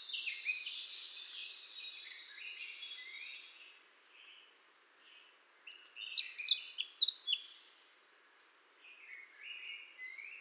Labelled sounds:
Rufous-browed Wren (Troglodytes rufociliatus)
- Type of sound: song